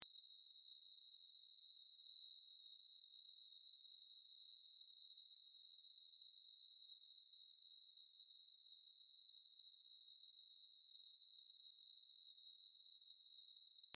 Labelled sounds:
Plain-colored Tanager (Tangara inornata)
- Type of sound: call
- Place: Parque Metropolitano, Panama
- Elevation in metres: 50
- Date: 2009-03-17 09:00
- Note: heavy traffic noise filtered out